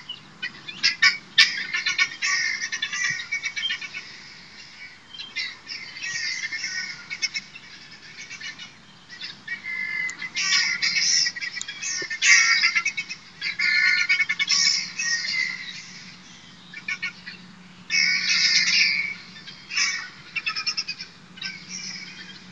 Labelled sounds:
Helmeted Guineafowl (Numida meleagris)
- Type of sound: call